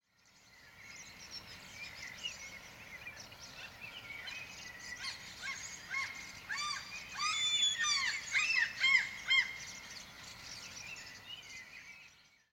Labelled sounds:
Common Gull (Larus canus)
- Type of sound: call, flight call
- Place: Nyköping, Nyköping Municipality, Södermanlands län, Sweden
- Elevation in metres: 10
- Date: 2022-06-10